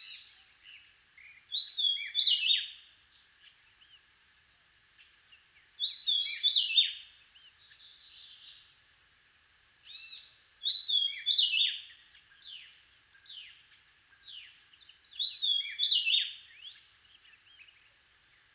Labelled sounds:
Spot-breasted Wren (Pheugopedius maculipectus)
- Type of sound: song